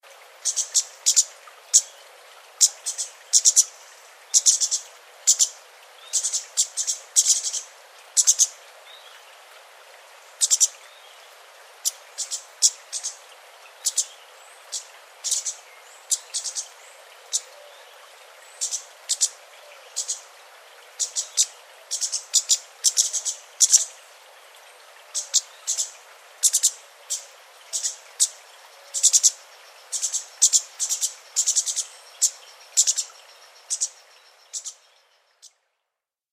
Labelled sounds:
Star-throated Antwren (Rhopias gularis)
- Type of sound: call
- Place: Parque do Zizo, Sao Paulo State, Brazil
- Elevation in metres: 700
- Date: 2016-09-06 07:00